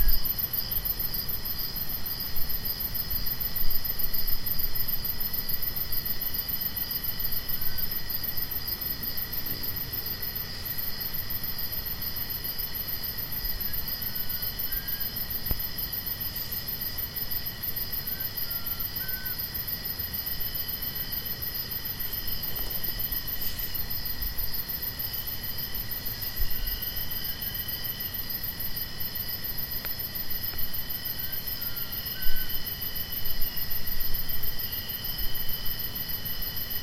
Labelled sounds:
Chestnut-crowned Antpitta (Grallaria ruficapilla)
- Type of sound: song
- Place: Angostura, Antioquia, Colombia
- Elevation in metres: 1900
- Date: 2016-04-08 17:30
- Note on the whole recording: A duet was heard on forest edge probably from bushes on edge. Recording distance was 20 meters or more